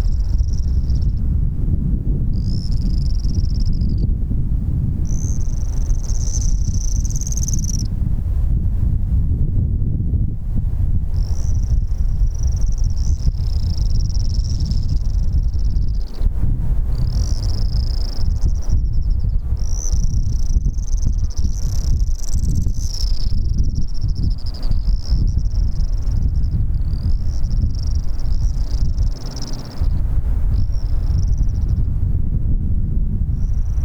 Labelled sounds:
White-tipped Swift (Aeronautes montivagus)
- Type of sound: song
- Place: San Antonio (near Perucho), Metropolitan District of Quito, Pichincha, Ecuador
- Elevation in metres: 1900
- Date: 2023-07-23 06:30